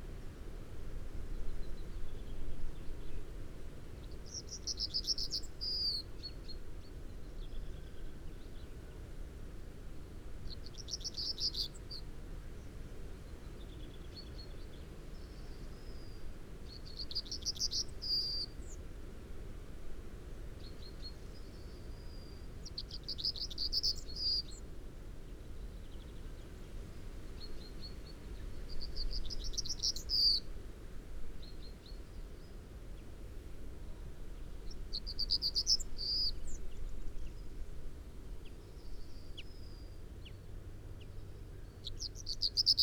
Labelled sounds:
Yellowhammer (Emberiza citrinella)
- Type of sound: song